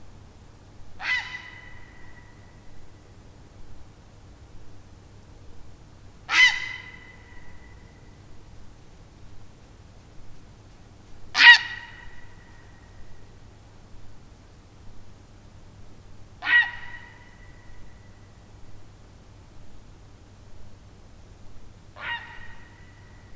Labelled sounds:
Grey Heron (Ardea cinerea)
- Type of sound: flight call, nocturnal flight call
- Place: Ambazac, Haute-Vienne, Nouvelle-Aquitaine, France
- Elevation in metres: 360
- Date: 2021-04-12 23:00